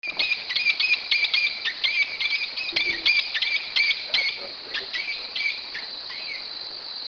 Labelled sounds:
Blue-bellied Parrot (Triclaria malachitacea)
- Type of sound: flight call
- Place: Lajeado Alto, Parque Nacional da Serra do Itajaí, Guabiruba/Blumenau, Santa Catarina, Brazil
- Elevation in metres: 750
- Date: 2007-06-11